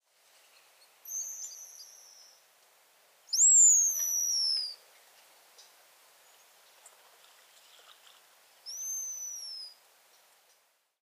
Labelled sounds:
Pigeon Guillemot (Cepphus columba)
- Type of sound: alarm call, call
- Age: adult
- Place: Budd Inlet, Thurston County, Washington, United States
- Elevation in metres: -30
- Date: 2023-07-19 07:30
- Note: Light noise reduction and high pass filter used to reduce distant traffic noise. No shortening between intervals. Habitat: rocky tidal shoreline, sheer bluff with mixed forest above. All PIGUs recorded were in the water nearshore. Behavior: Adult PIGUs using scream calls after a close flyby of 1 or 2 other PIGUs. Weather: sunny, calm, relatively warm